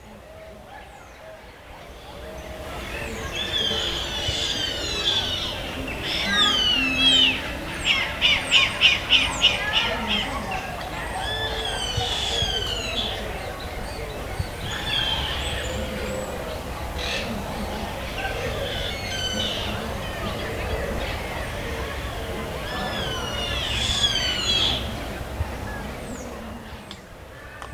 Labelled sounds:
Chimango Caracara (Milvago chimango)
- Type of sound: call, song
- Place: Zavalla, Santa Fe, Argentina
- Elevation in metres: 60
- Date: 2021-08-01 17:00